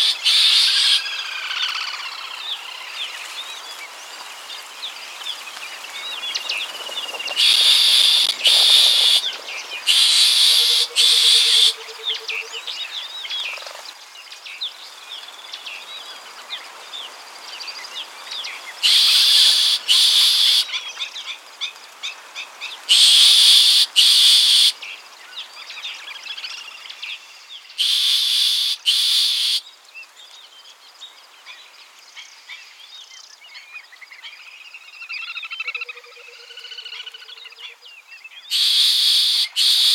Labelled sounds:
Northern Fiscal (Lanius humeralis)
- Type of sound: call